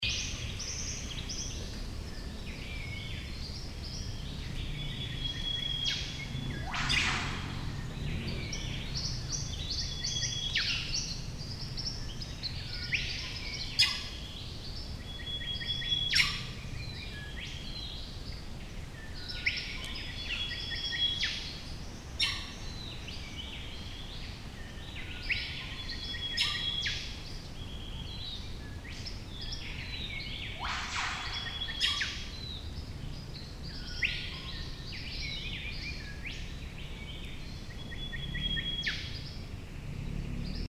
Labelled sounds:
Eastern Whipbird (Psophodes olivaceus)
- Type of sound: call
- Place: Wongabel, Tablelands Regional, Queensland, Australia
- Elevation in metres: 800
- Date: 2010-10-06 09:30
- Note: Two or three whipbirds calling different calls